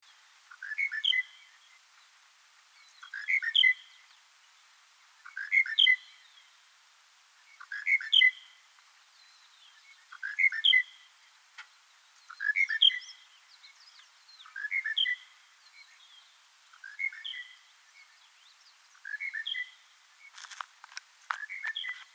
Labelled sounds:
Monotonous Lark (Mirafra passerina)
- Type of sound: song
- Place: Cullinan, Pretoria, Gauteng, South Africa
- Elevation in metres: 1200
- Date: 2016-12-16 01:30